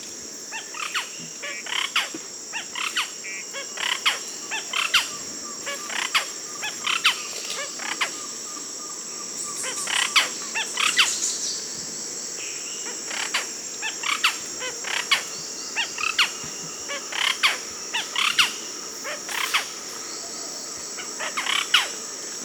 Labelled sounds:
Black-bellied Cuckoo (Piaya melanogaster)
- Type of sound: call, song
- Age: adult
- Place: Parque Nacional da Amazonia, Itaituba, State of Pará, Brazil
- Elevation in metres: 100
- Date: 2023-06-17 10:30